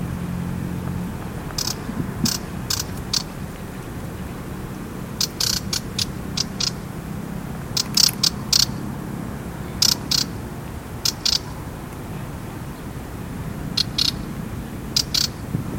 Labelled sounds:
Masked Shrike (Lanius nubicus)
- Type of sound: alarm call
- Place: El Gouna, Hurghada, Qesm Hurghada, Red Sea Governorate, Egypt
- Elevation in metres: 10
- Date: 2017-04-28 09:00